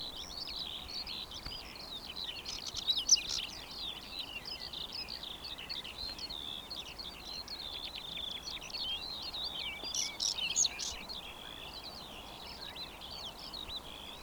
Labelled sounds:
Whinchat (Saxicola rubetra)
- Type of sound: song
- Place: Hov, Uppsala, Uppsala län, Sweden
- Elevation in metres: 30
- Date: 2021-06-04 07:38